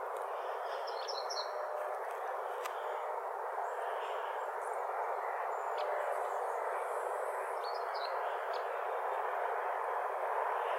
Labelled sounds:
Yellowhammer (Emberiza citrinella)
- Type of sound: song
- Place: Bobingen / Schwettinger -in Bayern, Germany
- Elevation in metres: 516
- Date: 2018-10-15